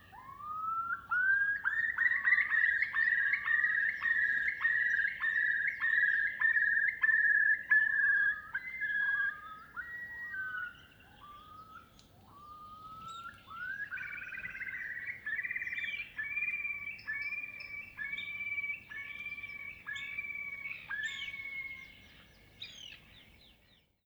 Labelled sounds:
Eurasian Curlew (Numenius arquata)
- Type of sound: song